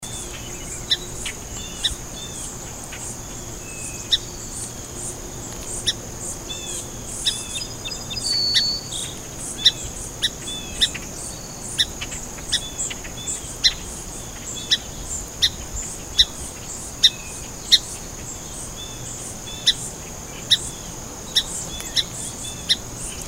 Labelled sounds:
Song Sparrow (Melospiza melodia)
- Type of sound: call
- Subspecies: melodia
- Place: Knoxville, Tennessee, United States
- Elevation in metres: 100
- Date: 2010-08-04
- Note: This might have been the other adult feeding the Brown-headed Cowbird you can hear begging in the background